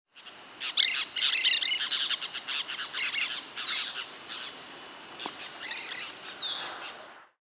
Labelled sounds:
Orange-chinned Parakeet (Brotogeris jugularis)
- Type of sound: flight call
- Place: Achiote road, Panama
- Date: 2015-03-07 09:00